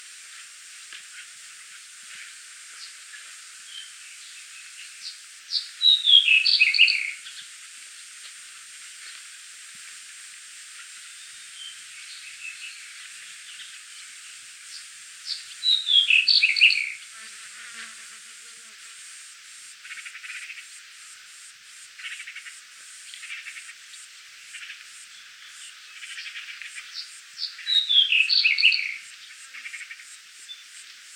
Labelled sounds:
Black-headed Bunting (Emberiza melanocephala)
- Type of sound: song
- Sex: male
- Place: Vinogradets, Septemvri, Pazardzhik, Bulgaria
- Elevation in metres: 300
- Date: 2019-07-03 12:30